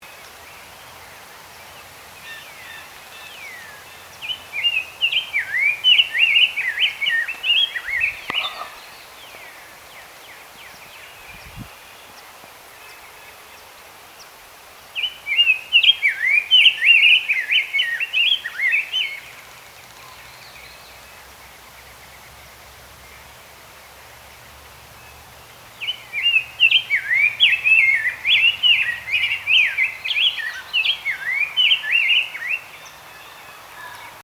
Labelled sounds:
Rose-breasted Grosbeak (Pheucticus ludovicianus)
- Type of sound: song
- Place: Tama (near Burlington), Des Moines, Iowa, United States
- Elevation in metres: 220
- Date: 2017-05-04 08:30